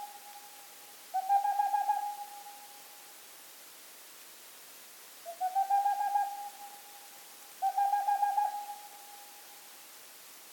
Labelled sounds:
Boreal Owl (Aegolius funereus)
- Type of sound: song